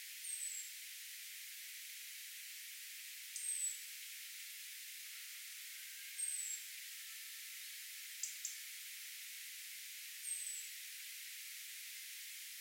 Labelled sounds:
European Robin (Erithacus rubecula)